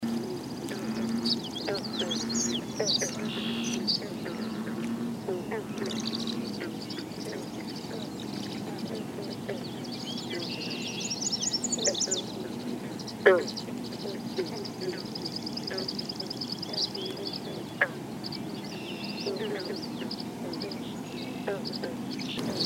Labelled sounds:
Tree Swallow (Tachycineta bicolor)
- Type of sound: call
- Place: Dryden (near Ithaca), Tompkins County, New York, United States
- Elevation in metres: 340
- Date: 2019-06-19 10:30